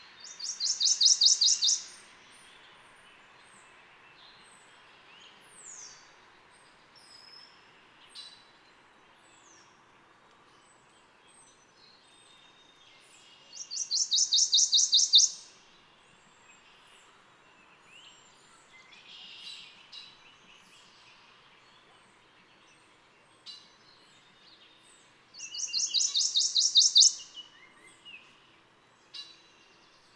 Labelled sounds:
Prothonotary Warbler (Protonotaria citrea)